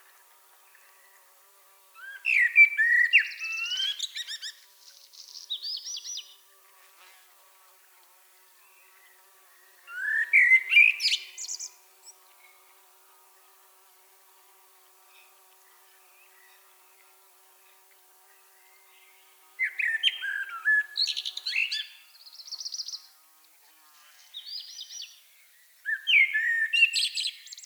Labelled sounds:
Common Blackbird (Turdus merula)
- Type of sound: song